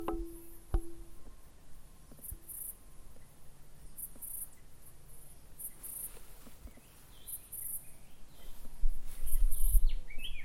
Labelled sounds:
Grey-breasted Wood Wren (Henicorhina leucophrys)
- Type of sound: song
- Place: Santa Rosa de Osos, Antioquia, Colombia
- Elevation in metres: 2700
- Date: 2016-04-14 08:00